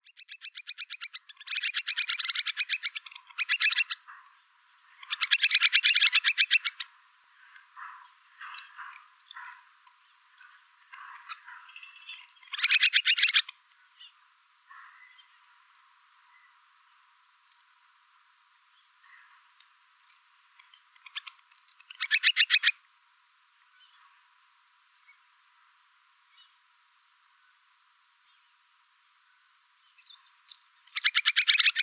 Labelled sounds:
Cardinal Woodpecker (Dendropicos fuscescens)
- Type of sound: call
- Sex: female, male
- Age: adult
- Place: City of Matlosana (near Klerksdorp), Southern DC, North West, South Africa
- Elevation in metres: 1400
- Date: 2021-09-05 06:30
- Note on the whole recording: Calling from area surrounded by thorn trees